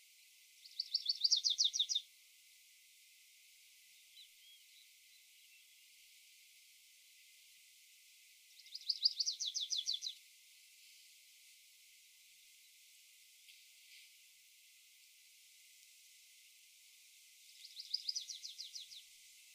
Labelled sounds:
Stripe-tailed Yellow Finch (Sicalis citrina)
- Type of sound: song
- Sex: male
- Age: adult
- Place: Comendador Gomes, State of Minas Gerais, Brazil
- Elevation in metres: 600
- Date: 2022-01-16 07:40